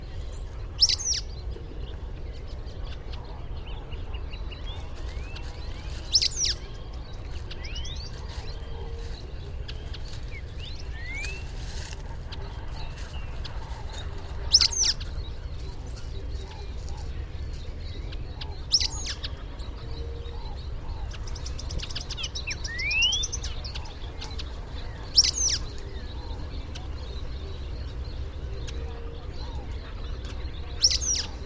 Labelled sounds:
Sulphur-bellied Flycatcher (Myiodynastes luteiventris)
- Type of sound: song
- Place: rancho la felicidad cuauthemoc Colima, Colima, Mexico
- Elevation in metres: 600
- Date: 2016-05-18 10:00